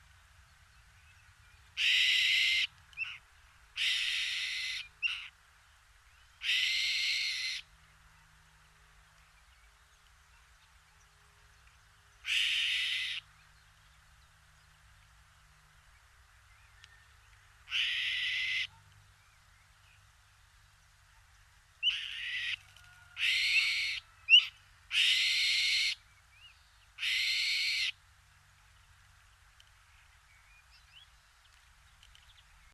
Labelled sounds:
Black-winged Kite (Elanus caeruleus)